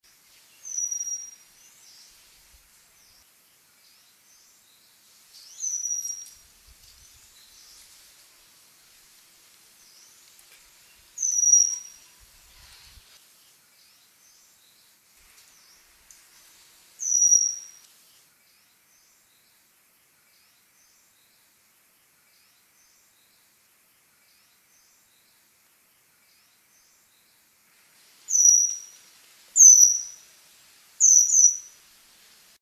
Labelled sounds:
Blue Whistling Thrush (Myophonus caeruleus)
- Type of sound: song
- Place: SanMenjiang Park Liuzhou GuangXi Province, China
- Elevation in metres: 120
- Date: 2009-02-16 16:30